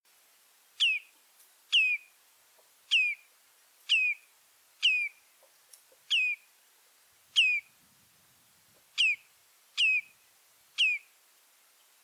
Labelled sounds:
Common Redshank (Tringa totanus)
- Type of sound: alarm call
- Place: Lierne, Trøndelag, Norway
- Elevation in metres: 600
- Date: 2019-07-04 13:15